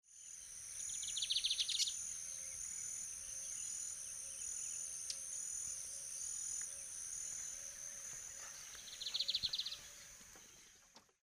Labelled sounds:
Lined Seedeater (Sporophila lineola)
- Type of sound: song
- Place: Castelândia, Porteirão, Goiás, Brazil
- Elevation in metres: 420
- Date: 2015-02-01 09:00